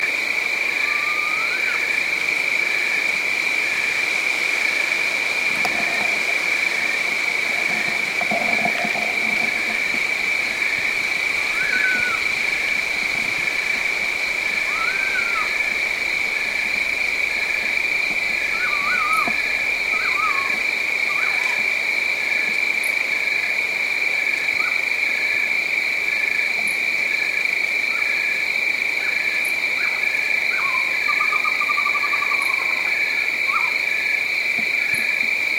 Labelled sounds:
Western Screech Owl (Megascops kennicottii)
- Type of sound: alarm call
- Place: Valley Forge Campground, San Gabriel Mountains, Los Angeles County, California, United States
- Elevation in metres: 1100
- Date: 2016-09-22 19:08
- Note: Heard in a heavily wooded canyon with a creek. The canyon floor separates a north-facing slope covered with trees from a south-facing slope covered primarily with chaparral. Trees in the area: California sycamore, white alder, bigleaf maple, incense cedar, bigcone Douglas-fir, canyon live oak, and some non-natives I didn't recognize. The bird responded to a northern pygmy owl recording. Edits to the file: trimmed at the end and amplified by 10 dB. Equipment: Sony PCM-M10 recorder and a Sennheiser MKE400 microphone